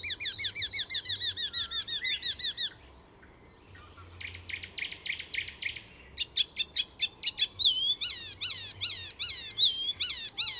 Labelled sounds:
Icterine Warbler (Hippolais icterina)
- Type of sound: song